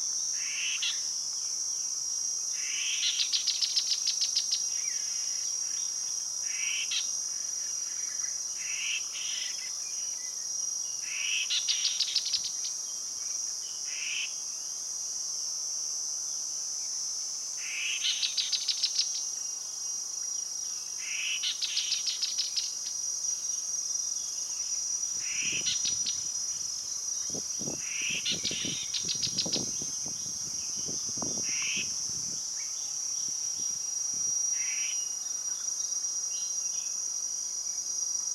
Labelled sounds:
Chestnut-capped Babbler (Timalia pileata)
- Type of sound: call